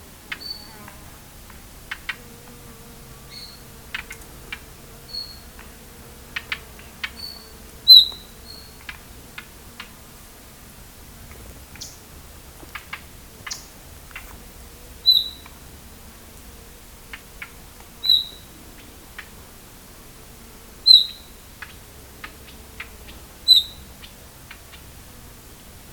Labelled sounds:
Thrush Nightingale (Luscinia luscinia)
- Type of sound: call